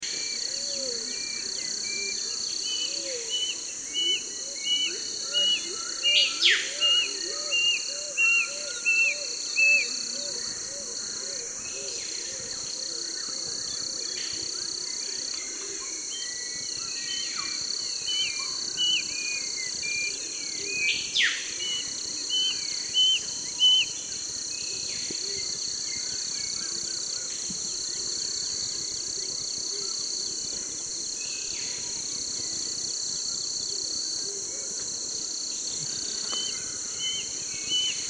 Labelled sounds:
Brush Cuckoo (Cacomantis variolosus)
- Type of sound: song
- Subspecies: oreophilus
- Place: Taja, Papua, Indonesia
- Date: 2009-08-05